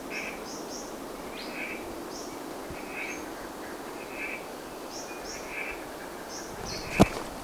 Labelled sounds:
Dark Batis (Batis crypta)
- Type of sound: call
- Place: Suni camp, Chita Forest, southern Udzungwa Scarp, Tanzania
- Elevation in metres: 1658
- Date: 2019-07-08 11:17